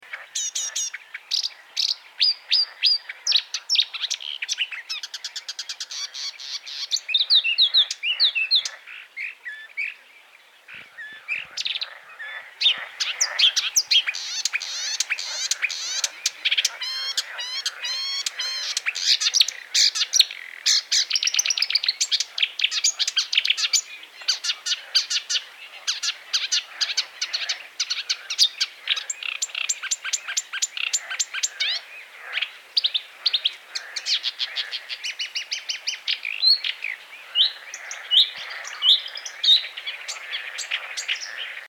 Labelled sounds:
Marsh Warbler (Acrocephalus palustris)
- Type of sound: song
- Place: Pannerden, Gelderland, Netherlands
- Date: 2009-05-30